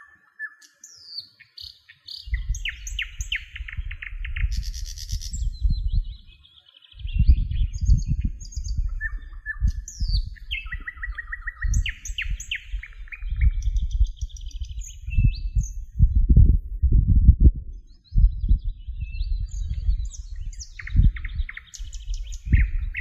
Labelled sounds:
Thrush Nightingale (Luscinia luscinia)
- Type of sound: song